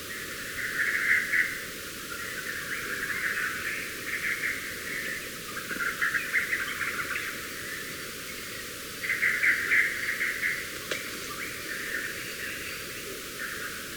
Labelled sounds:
Little Greenbul (Eurillas virens)
- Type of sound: song